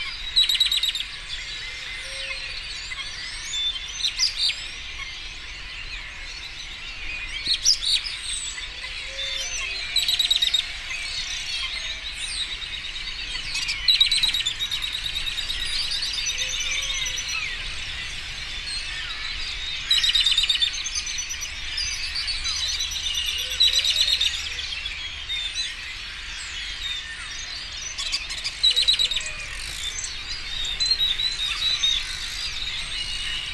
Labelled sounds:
Spotless Starling (Sturnus unicolor)